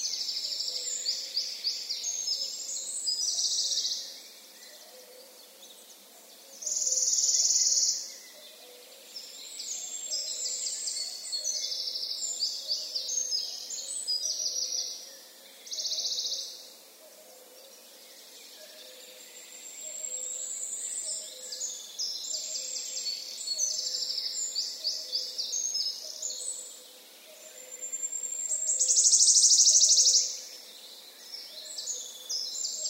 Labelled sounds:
Wood Warbler (Phylloscopus sibilatrix)
- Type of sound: song